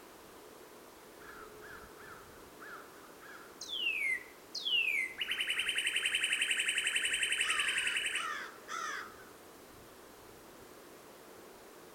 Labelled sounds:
Northern Cardinal (Cardinalis cardinalis)
- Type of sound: song